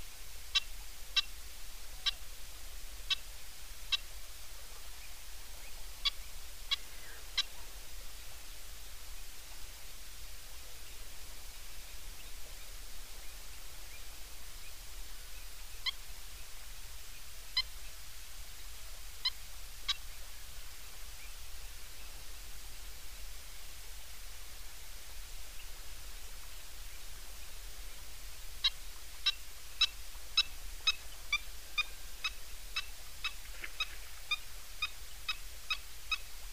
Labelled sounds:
Black-winged Stilt (Himantopus himantopus)
- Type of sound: call